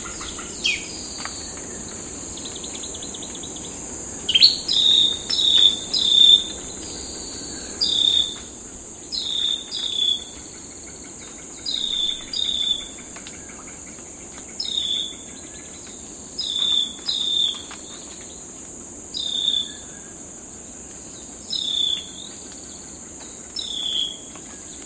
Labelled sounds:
Dark-necked Tailorbird (Orthotomus atrogularis)
- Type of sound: call
- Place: Central Catchment Nature Reserve, Singapore
- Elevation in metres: 60
- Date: 2013-08-12 09:00